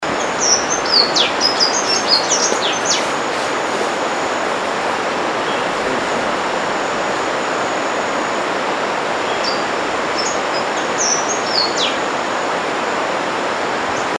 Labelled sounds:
Black Fantail (Rhipidura atra)
- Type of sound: song
- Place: Dablin Creek, Tabubil, Western Province, Papua New Guinea
- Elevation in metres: 840
- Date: 2008-09-13